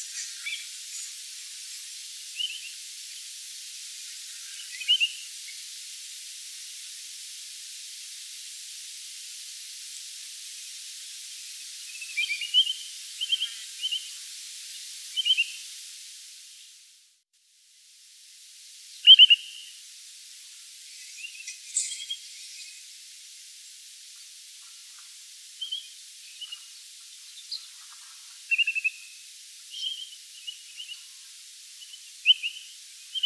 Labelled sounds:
Terek Sandpiper (Xenus cinereus)
- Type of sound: flight call